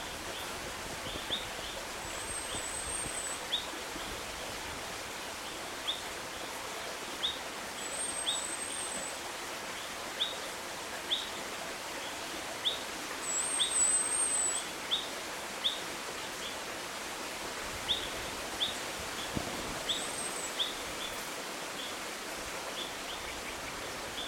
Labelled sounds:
Bicol Ground Warbler (Robsonius sorsogonensis)
- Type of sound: song